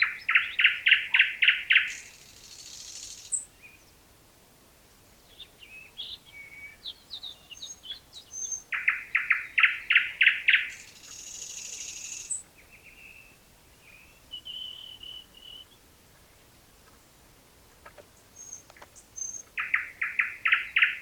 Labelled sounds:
Thrush Nightingale (Luscinia luscinia)
- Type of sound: song